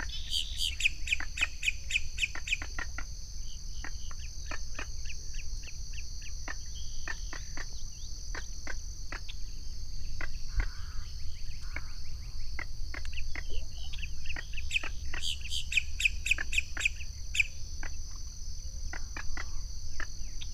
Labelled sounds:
King Rail (Rallus elegans)
- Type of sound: call